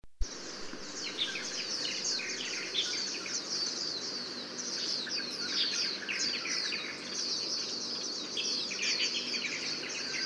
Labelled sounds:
Light-vented Bulbul (Pycnonotus sinensis)
- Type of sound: call, song
- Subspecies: sinensis
- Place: SYSU of Zhuhai, Zhuhai Shi, Guangdong Sheng, China
- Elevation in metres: 10
- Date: 2014-08-26 06:00